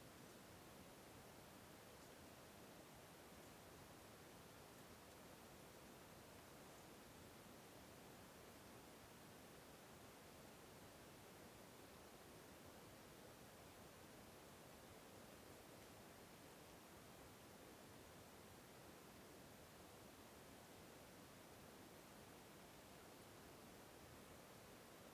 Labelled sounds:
Song Thrush (Turdus philomelos)